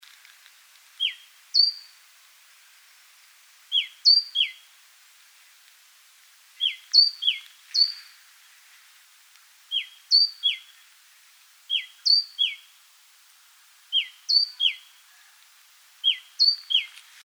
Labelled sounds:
Coal Tit (Periparus ater)
- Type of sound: song
- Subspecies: cypriotes
- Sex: male
- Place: Troodos Mountains, Cyprus
- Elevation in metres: 1200
- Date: 2022-04-23 13:00